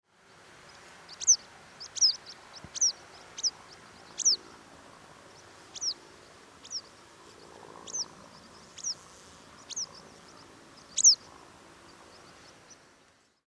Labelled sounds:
Western Yellow Wagtail (Motacilla flava)
- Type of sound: flight call
- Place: Holme Moss, West Yorkshire, England, United Kingdom
- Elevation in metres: 500
- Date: 2022-08-28 11:25
- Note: One on migration